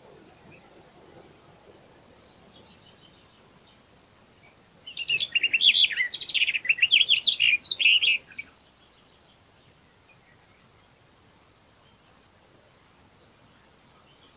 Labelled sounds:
Barred Warbler (Curruca nisoria)
- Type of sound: song